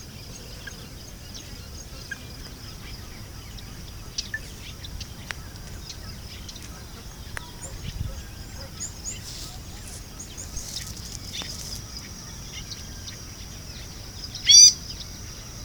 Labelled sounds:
Grey-backed Camaroptera (Camaroptera brevicaudata)